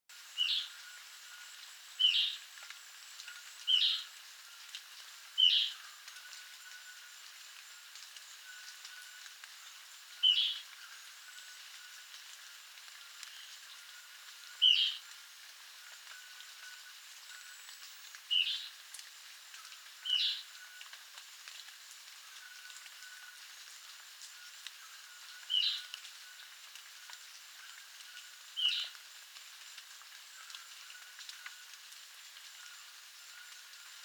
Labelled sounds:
Black-faced Antbird (Myrmoborus myotherinus)
- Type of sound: call
- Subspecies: myotherinus
- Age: adult
- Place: Chalalán Lodge, Parque Nacional Madidi, La Paz, Bolivia
- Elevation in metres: 360
- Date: 2023-10-31 05:57
- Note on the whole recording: dripping after rain; burry calls; interval altered at 0:46